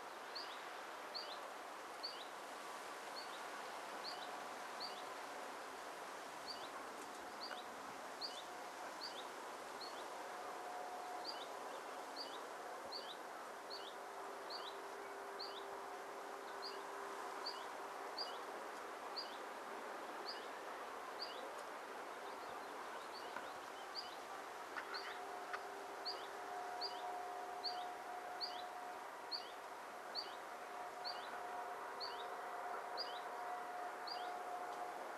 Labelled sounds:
Common Chiffchaff (Phylloscopus collybita)